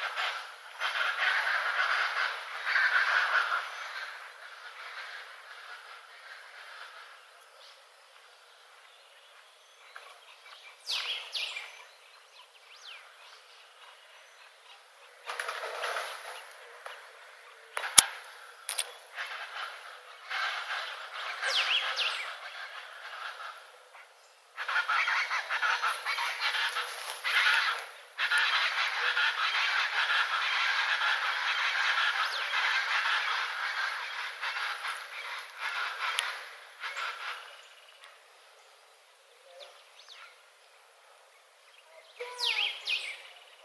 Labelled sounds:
Chaco Chachalaca (Ortalis canicollis)
- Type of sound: call